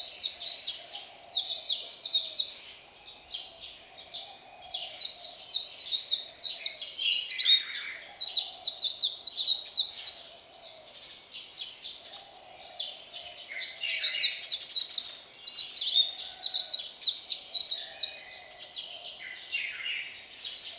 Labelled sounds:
Swinhoe's White-eye (Zosterops simplex)
- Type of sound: dawn song